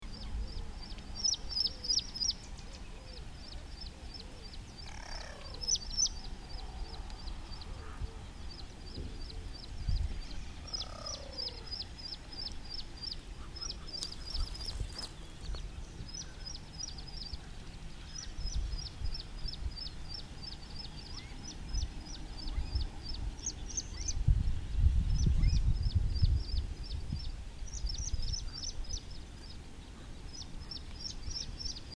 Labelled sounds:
Tawny-flanked Prinia (Prinia subflava)
- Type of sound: call
- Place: Paloch Bioremediation System, Upper Nile., South Sudan
- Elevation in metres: 400
- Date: 2018-02-28 10:00